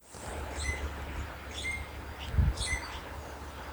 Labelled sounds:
Green Rosella (Platycercus caledonicus)
- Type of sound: call
- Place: Miandetta, Devonport City Council, Tasmania, Australia
- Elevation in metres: 10
- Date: 2017-04-12 09:00